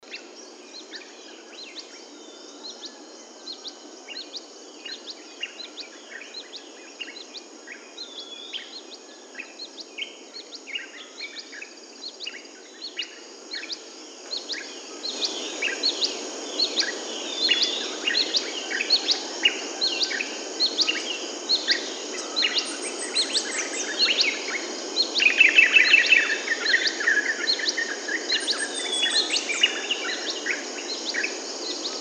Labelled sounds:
Violet Cuckoo (Chrysococcyx xanthorhynchus)
- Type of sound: flight call
- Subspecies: xanthorhynchus
- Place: Semenggoh forest reserve, Sarawak, Malaysia
- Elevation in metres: 40
- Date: 2014-02-15 07:20